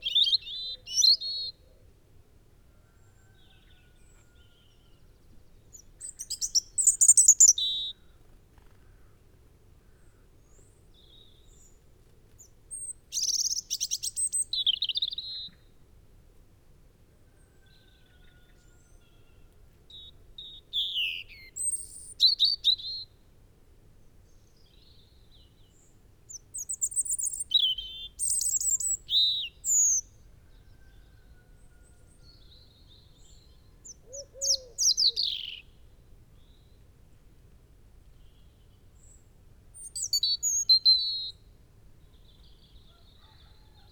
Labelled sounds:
European Robin (Erithacus rubecula)
- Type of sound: song